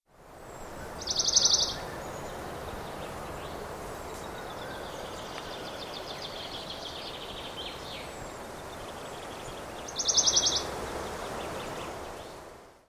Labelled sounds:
Western Bonelli's Warbler (Phylloscopus bonelli)
- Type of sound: song
- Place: Nationaal Park Veluwezoom, Gelderland, Netherlands
- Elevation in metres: 0
- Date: 2012-06-30 12:30